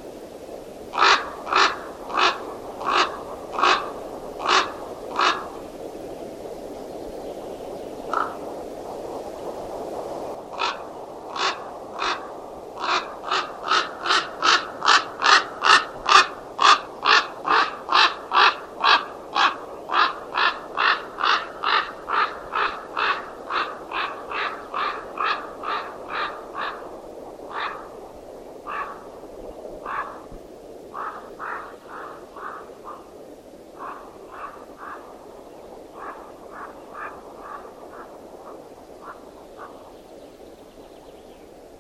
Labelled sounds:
Northern Raven (Corvus corax)
- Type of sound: call